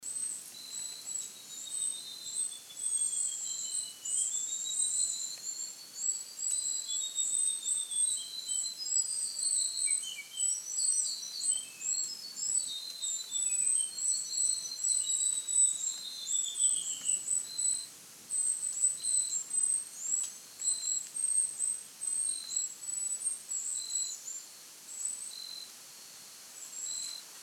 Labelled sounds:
Bagobo Babbler (Leonardina woodi)
- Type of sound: song
- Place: New Bataan, Compostela Valley, Davao Region, Philippines
- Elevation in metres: 1300
- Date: 2020-02-12 07:37